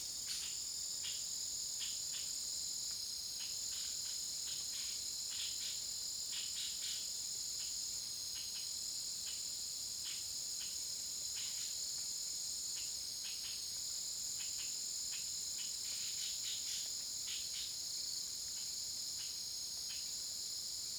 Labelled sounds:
Puff-throated Bulbul (Alophoixus pallidus)
- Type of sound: call
- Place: Nonggang Natural Reserve, Guangxi, China
- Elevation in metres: 420
- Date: 2023-08-02 18:30